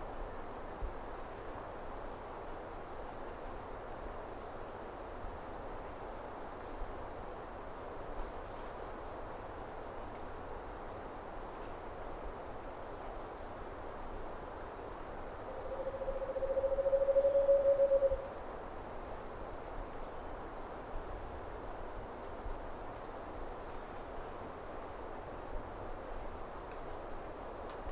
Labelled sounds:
Scaled Antpitta (Grallaria guatimalensis)
- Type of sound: song